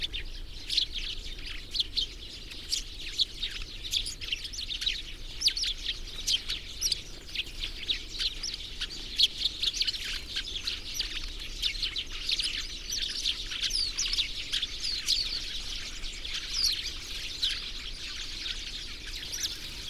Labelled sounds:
Eurasian Tree Sparrow (Passer montanus)
- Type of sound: call
- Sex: female, male
- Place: Ryedale District (near West Lutton), North Yorkshire, England, United Kingdom
- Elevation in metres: 100
- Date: 2014-01-01 08:52
- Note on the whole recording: Tree sparrow calls ... large flock ... not filtered ... parabolic ... windy